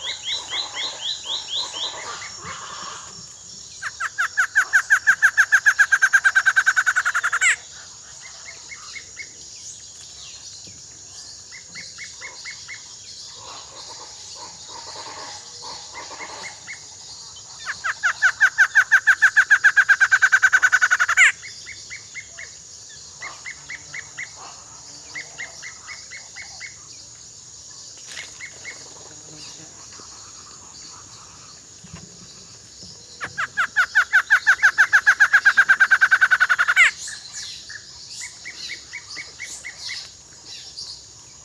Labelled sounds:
Barred Antshrike (Thamnophilus doliatus)
- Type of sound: song